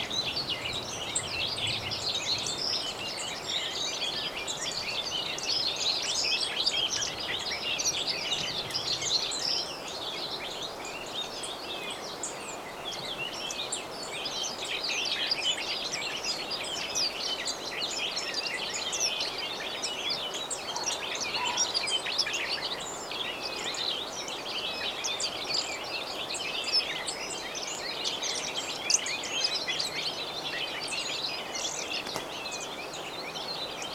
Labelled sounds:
Rustic Bunting (Emberiza rustica)
- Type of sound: song